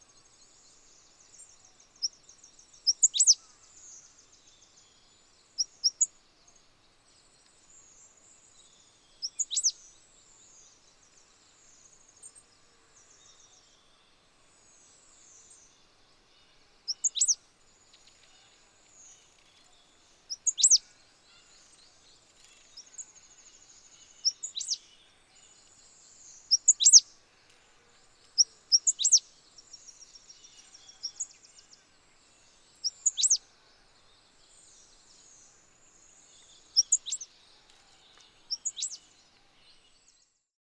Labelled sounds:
Tytler's Leaf Warbler (Phylloscopus tytleri)
- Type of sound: song